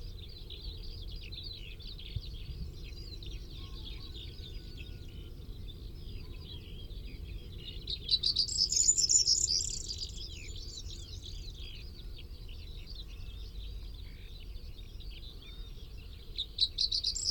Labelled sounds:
Corn Bunting (Emberiza calandra)
- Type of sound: song